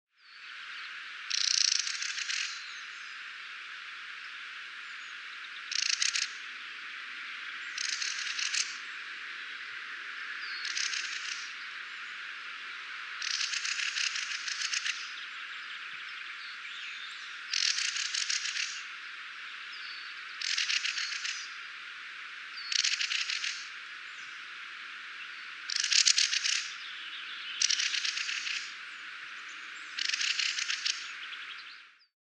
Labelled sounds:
Mistle Thrush (Turdus viscivorus)
- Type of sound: call
- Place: Le Dévoluy, Hautes-Alpes, Provence-Alpes-Côte d'Azur, France
- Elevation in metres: 1000
- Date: 2011-05-21